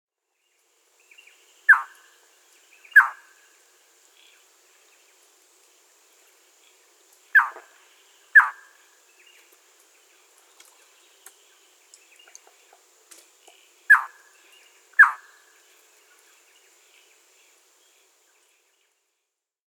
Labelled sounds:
White-eared Honeyeater (Nesoptilotis leucotis)
- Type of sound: song
- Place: Dunn's Swamp, Wollemi National Park, New South Wales, Australia
- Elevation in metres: 650
- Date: 2020-06-30 08:00